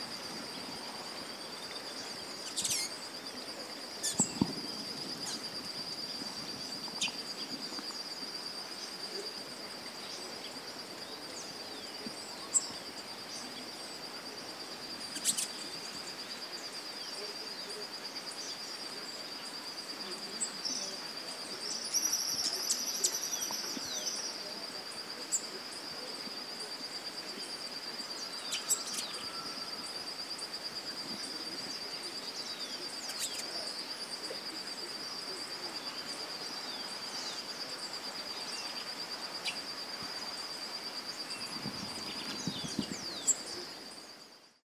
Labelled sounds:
Blue-grey Tanager (Thraupis episcopus)
- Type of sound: call